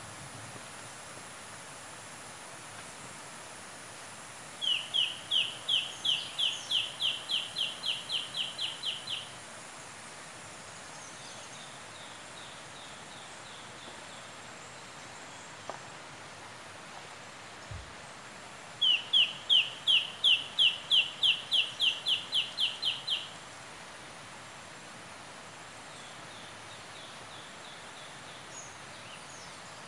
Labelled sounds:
Bare-crowned Antbird (Gymnocichla nudiceps)
- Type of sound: song